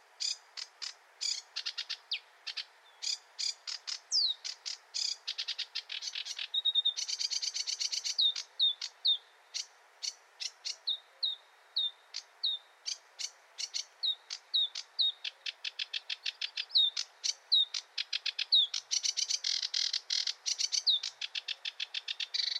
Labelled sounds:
Sedge Warbler (Acrocephalus schoenobaenus)
- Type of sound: song